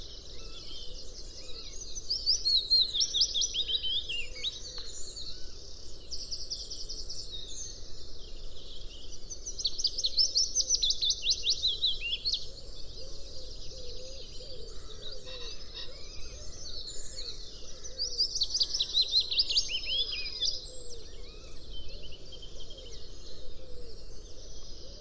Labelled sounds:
Willow Warbler (Phylloscopus trochilus)
- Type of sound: song
- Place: Coddstown, Wexford, County Wexford, Ireland
- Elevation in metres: 0
- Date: 2023-04-08 06:30